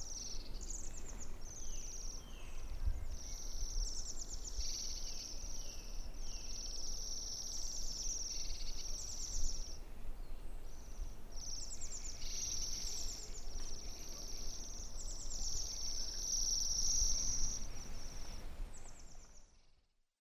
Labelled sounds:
Bohemian Waxwing (Bombycilla garrulus)
- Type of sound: call